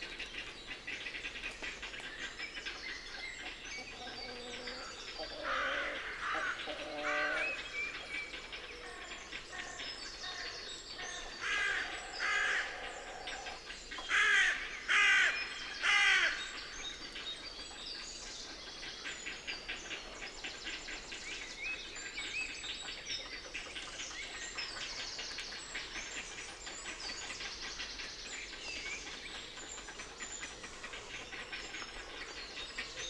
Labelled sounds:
Grey Heron (Ardea cinerea)